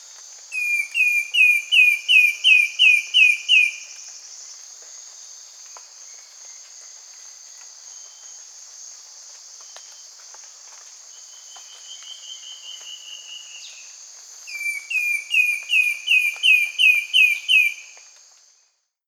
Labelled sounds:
Sooty Antbird (Percnostola fortis)
- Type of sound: song